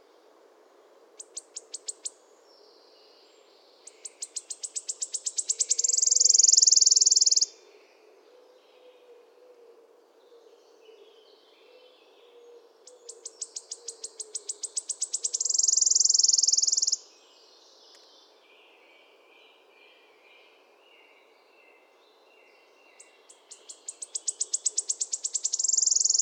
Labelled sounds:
Wood Warbler (Phylloscopus sibilatrix)
- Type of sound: song